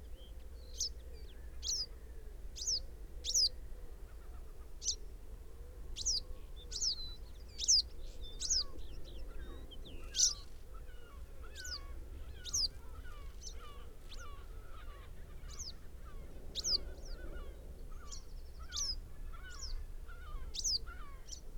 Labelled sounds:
Western Yellow Wagtail (Motacilla flava)